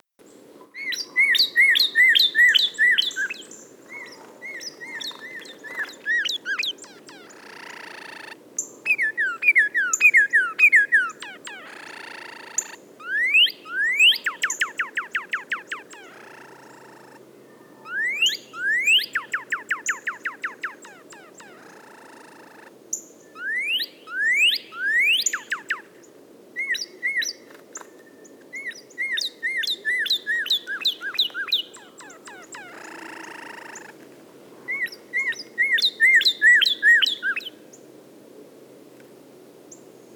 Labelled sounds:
Northern Cardinal (Cardinalis cardinalis)
- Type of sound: song
- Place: Engel Conservation Area, Waukesha County, Wisconsin, United States
- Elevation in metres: 239
- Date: 2011-02-05 10:00
- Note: complex song from male singing to nearby female who can be heard chipping. Note presence of whirring trills in between songs. The male extended his crest, lowered his tail and leaned strongly to one side, then the other as he sang. The female was in front of and slightly above the male